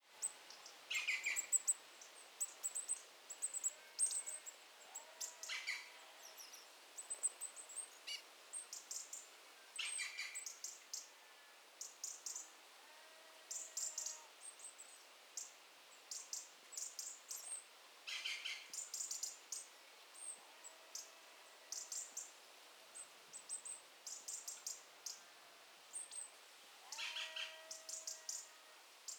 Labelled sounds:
European Green Woodpecker (Picus viridis)
- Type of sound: alarm call, call
- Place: Underhill Farm, Peak National Park, Staffordshire, England, United Kingdom
- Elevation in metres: 340
- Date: 2018-09-08 20:30
- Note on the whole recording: Accipiter-like barks in series of 3 or 4 notes from copse (agitated European Robin clicks in background)